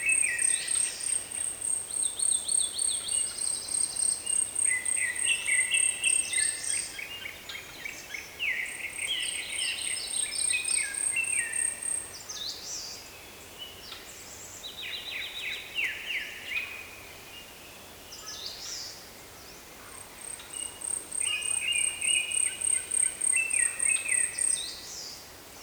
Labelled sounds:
Asian Stubtail (Urosphena squameiceps)
- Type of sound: song